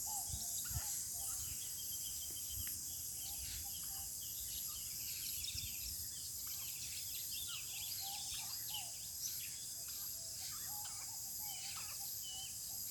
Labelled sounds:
White-browed Crake (Poliolimnas cinereus)
- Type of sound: alarm call